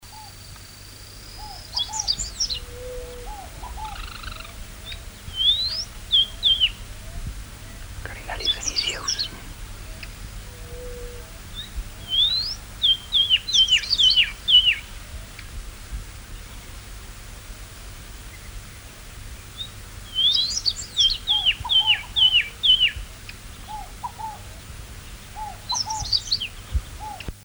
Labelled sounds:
Black-faced Grassquit (Melanospiza bicolor)
- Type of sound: song
- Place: Sabana Grande (aprox 20 km al W de la ciudad de Riohacha), Municipio Riohacha, La Guajira, Colombia
- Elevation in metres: 3
- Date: 2000-11-01